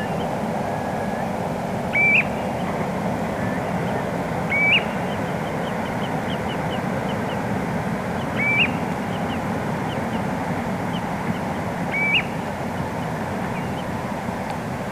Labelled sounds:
Common Ringed Plover (Charadrius hiaticula)
- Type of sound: nocturnal flight call